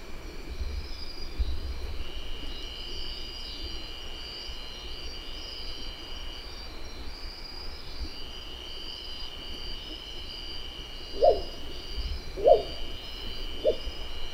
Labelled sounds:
Mottled Owl (Strix virgata)
- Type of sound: call